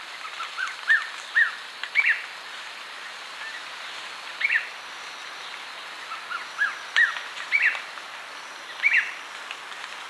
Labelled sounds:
Greyish Mourner (Rhytipterna simplex)
- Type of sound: dawn song